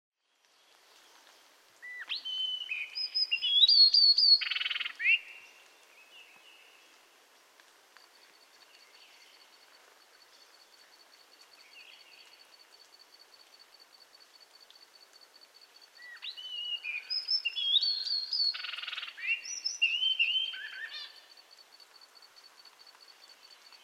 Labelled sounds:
Mountain Yellow Warbler (Iduna similis)
- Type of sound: song
- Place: Plains around Chelinda, Nyika NP, Malawi
- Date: 2017-12-11 16:00